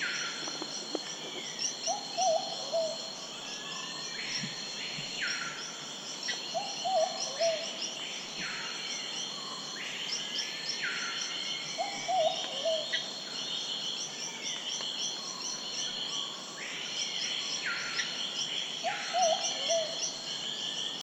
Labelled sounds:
Plumbeous Pigeon (Patagioenas plumbea)
- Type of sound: song